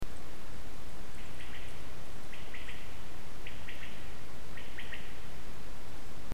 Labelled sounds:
Common Quail (Coturnix coturnix)
- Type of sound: call
- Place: Hainich National Park (near Weberstedt), Thüringen, Germany
- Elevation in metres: 400
- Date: 2017-06-20 02:00